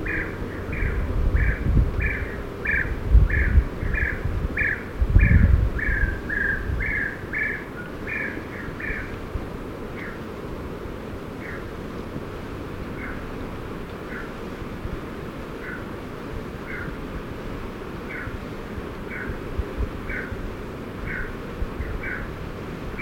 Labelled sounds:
Tawny-breasted Tinamou (Nothocercus julius)
- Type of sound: song